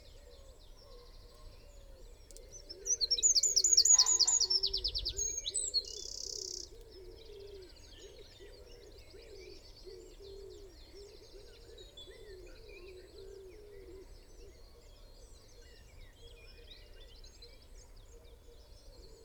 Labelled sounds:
Eurasian Wren (Troglodytes troglodytes)
- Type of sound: song